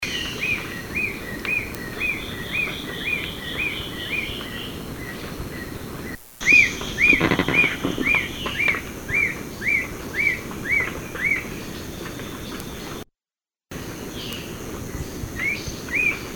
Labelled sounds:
Black Bushbird (Neoctantes niger)
- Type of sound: duet
- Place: Napo: 1 km S Puerto Napo, Ecuador
- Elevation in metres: 443
- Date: 1990-12-16